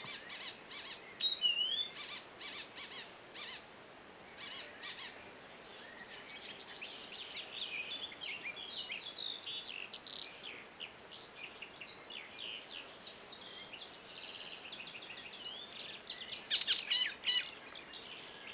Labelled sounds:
Icterine Warbler (Hippolais icterina)
- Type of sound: song